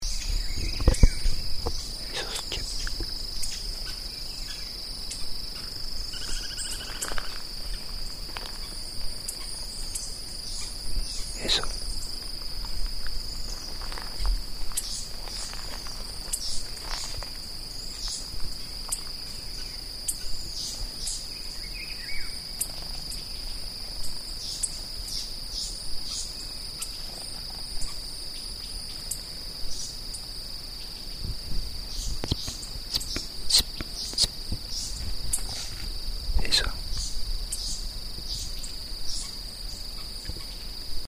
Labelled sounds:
Rusty-browed Warbling Finch (Microspingus erythrophrys)
- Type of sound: call, song
- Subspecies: erythrophrys
- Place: A 2 km al W de El Monolito, límite del PN Calilegua, Jujuy, Argentina
- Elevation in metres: 1800
- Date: 2013-01-29 12:00